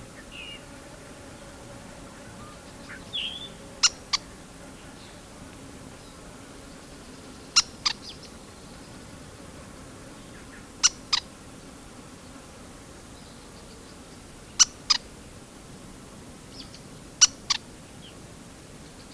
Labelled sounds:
Grey-and-white Tyrannulet (Pseudelaenia leucospodia)
- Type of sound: dawn song